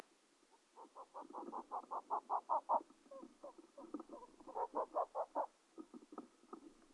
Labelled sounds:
Short-eared Owl (Asio flammeus)
- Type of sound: alarm call
- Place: Lawki Swamp, Biebrza NP, Gm. Trzcianne, moniecki, podlaskie, Poland
- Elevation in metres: 100
- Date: 2020-06-23 2:20
- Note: automatic record (1 bird sits on recorder, 2'nd fly)